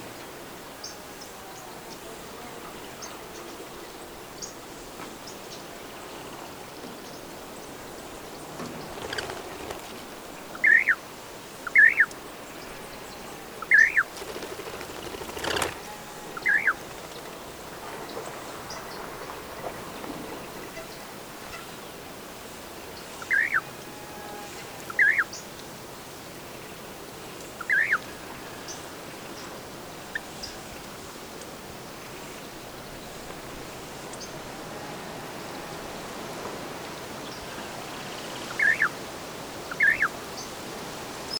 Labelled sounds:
Black-winged Ground Dove (Metriopelia melanoptera)
- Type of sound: song
- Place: Calama (near Caspana), El Loa, Región de Antofagasta, Chile
- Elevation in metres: 3200
- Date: 2015-09-26 13:00